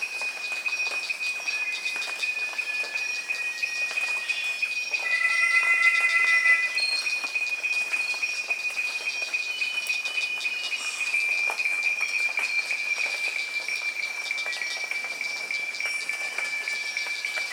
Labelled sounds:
Banded Yellow Robin (Gennaeodryas placens)